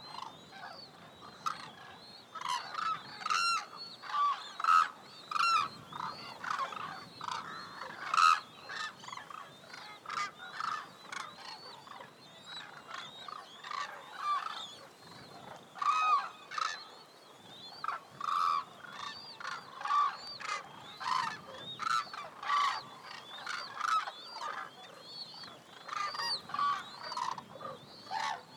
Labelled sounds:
Hooded Crane (Grus monacha)
- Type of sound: call